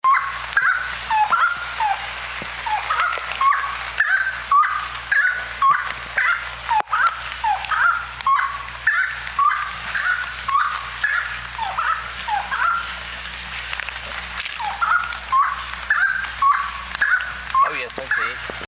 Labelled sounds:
Grey-cowled Wood Rail (Aramides cajaneus)
- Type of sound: call
- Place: Cristalino Jungle Lodge, Alta Floresta, Mato Grosso, Brazil
- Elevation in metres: 260
- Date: 2018-09-23 17:00
- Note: About 25ft away near edge of fragment of terra firme forest